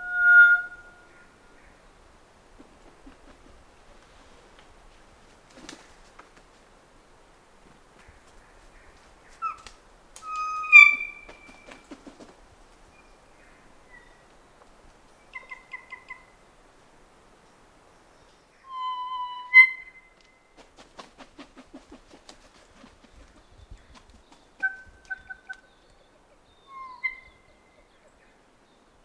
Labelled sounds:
North Island Kokako (Callaeas wilsoni)